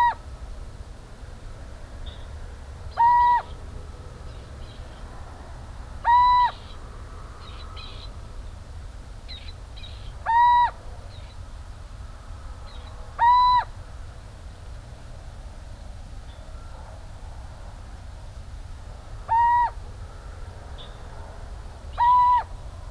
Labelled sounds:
Little Owl (Athene noctua)